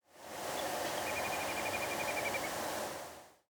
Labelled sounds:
Little Grebe (Tachybaptus ruficollis)
- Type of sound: nocturnal flight call
- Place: Cordes-sur-Ciel, Tarn, Occitanie, France
- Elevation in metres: 280
- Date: 2022-03-03 21:50
- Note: High-pass filtered. hd-p2 + em272 clippy xlr + 30cm eo parabola